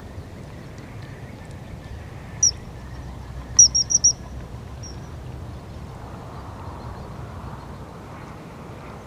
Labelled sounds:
Common Kingfisher (Alcedo atthis)
- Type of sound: flight call
- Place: Ireland (near Ballyvoge), Cork, County Cork, Ireland
- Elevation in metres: 50
- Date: 2021-09-07 07:00